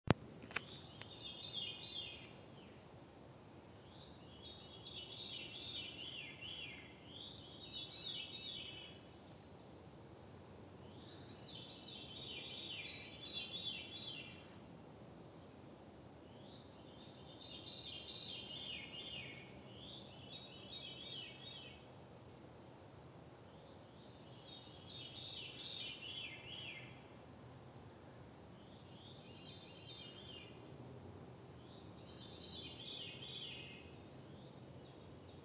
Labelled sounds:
Veery (Catharus fuscescens)
- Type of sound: call, song
- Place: Millbury, Worcester, Massachusetts, United States
- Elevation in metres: 160
- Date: 2013-06-06 06:10
- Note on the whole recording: Three Veery's singing. Was seen and not at all shy and will sing right out in the open for me mid way up a tree. Mixed woodland habitat, weather was lower 50's under partly cloudy skies